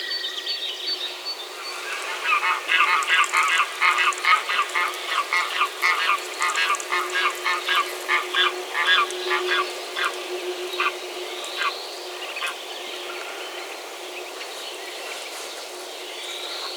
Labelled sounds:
Greylag Goose (Anser anser)
- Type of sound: alarm call
- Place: Włodawa (near Żłobek), włodawski, lubelskie, Poland
- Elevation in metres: 160
- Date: 2019-03-21 09:00